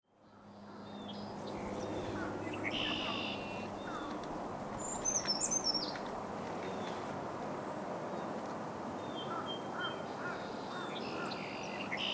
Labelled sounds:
Fish Crow (Corvus ossifragus)
- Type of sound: call
- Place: Sudbury, Middlesex County, Massachusetts, United States
- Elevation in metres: 40
- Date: 2016-03-20 10:00
- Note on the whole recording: This clip is two recordings spliced together, both recorded in a twenty minute interval on location at Lyons-Cutler Reservation. No filtering or modifications except for attenuation of low frequencies due to windy conditions. Other sounds: wind, traffic, aircraft. Time of day: 10:00 to 10:20 Habitat: Forested edge and open marsh with great blue heron rookery. Three herons occupying nests. One of possibly two fish crows visible. Behavior: Flying and perching, urgent calling to possible second FICR some distance away. Plumage: Not noteworthy Weather: Fair, mostly sunny, cold (30 F) and windy Tech: Zoom H5 SD, Format: .WAV, Sampling rate: 48 kHz, Bit depth: 24 Rode NTG-4+ supercardioid short shotgun mics X 2 (stereo pair) DSLR frame, wind shields, monitoring headphones